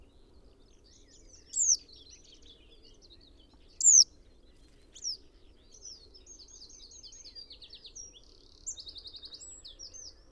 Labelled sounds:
Western Yellow Wagtail (Motacilla flava)
- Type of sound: call, flight call
- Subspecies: flavissima
- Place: Ryedale District, (near Helperthorpe), North Yorkshire, England, United Kingdom
- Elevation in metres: 80
- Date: 2019-05-06 06:55